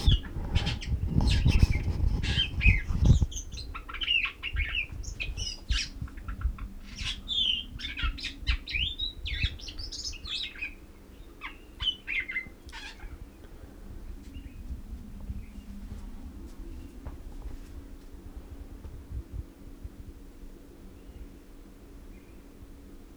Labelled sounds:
Mocking Cliff Chat (Thamnolaea cinnamomeiventris)
- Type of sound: call